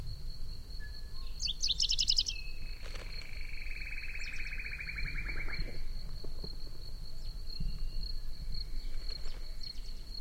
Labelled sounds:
Rufous-crowned Sparrow (Aimophila ruficeps)
- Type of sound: song
- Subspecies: extima
- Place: Maninalcingo. entre Ahuehuetltlan y Piaxtla, Puebla, Mexico
- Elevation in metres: 1500
- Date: 2016-08-12 10:00